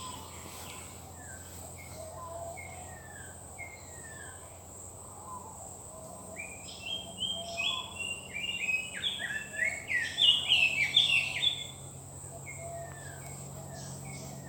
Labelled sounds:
Grey Whistler (Pachycephala simplex)
- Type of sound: song